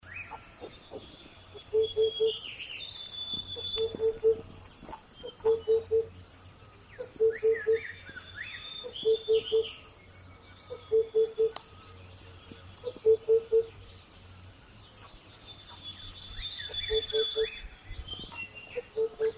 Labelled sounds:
Himalayan Cuckoo (Cuculus saturatus)
- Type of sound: call, song
- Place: Yuksom, West Sikkim, Sikkim, India
- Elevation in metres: 1600
- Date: 2016-05-10 05:55